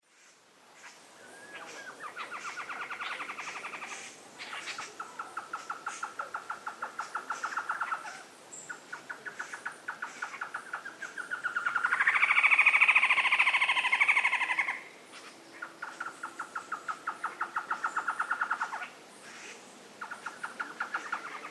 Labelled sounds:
Black-headed Trogon (Trogon melanocephalus)
- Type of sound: song
- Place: Montibelli, Nicaragua
- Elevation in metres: 450